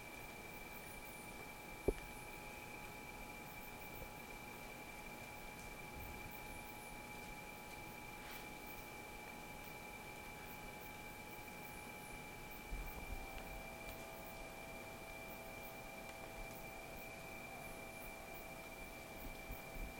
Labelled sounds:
Black-banded Owl (Strix huhula)
- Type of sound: call